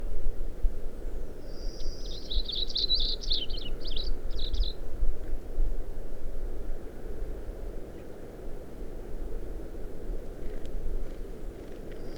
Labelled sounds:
Black-throated Grey Warbler (Setophaga nigrescens)
- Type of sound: call, song
- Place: Kinney Creek drainage, Pocatello, Bannock County, Idaho, United States
- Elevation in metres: 1510
- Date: 2018-04-29 09:00